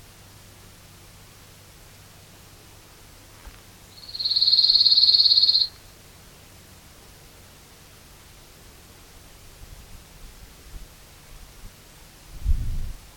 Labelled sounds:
Cirl Bunting (Emberiza cirlus)
- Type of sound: song